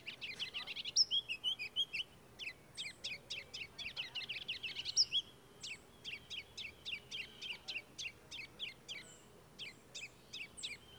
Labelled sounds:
Ruby-crowned Kinglet (Corthylio calendula)